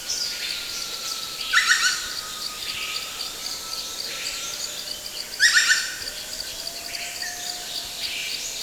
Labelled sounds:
Great Slaty Woodpecker (Mulleripicus pulverulentus)
- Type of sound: call
- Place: Cát Tiên National Park, Vietnam
- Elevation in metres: 130
- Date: 2018-03-20 09:50